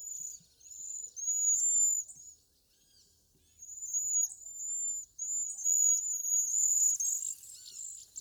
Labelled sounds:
Cedar Waxwing (Bombycilla cedrorum)
- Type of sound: call
- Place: San Agustín Etla, San Agustín Etla, Oaxaca, Mexico
- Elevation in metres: 1700
- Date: 2021-04-22 07:00
- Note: Wildtronics Mono Amplified TAscam Dr05 Small group of around 15 birds